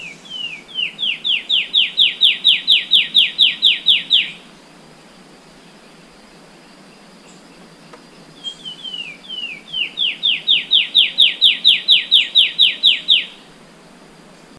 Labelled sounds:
Riverbank Warbler (Myiothlypis rivularis)
- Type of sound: song